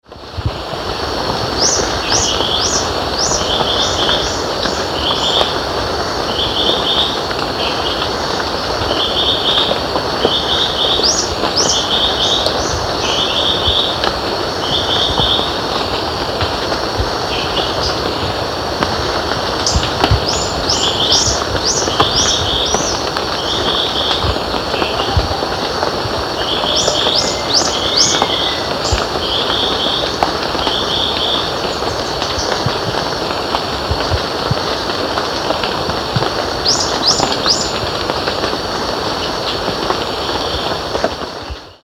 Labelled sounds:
Rufous-tailed Stipplethroat (Epinecrophylla erythrura)
- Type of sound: duet
- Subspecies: erythrura
- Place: Morona-Santiago: e-slope Cord. de Cutucú: Uuntsuants, Ecuador
- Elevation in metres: 650
- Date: 2002-01-31 17:00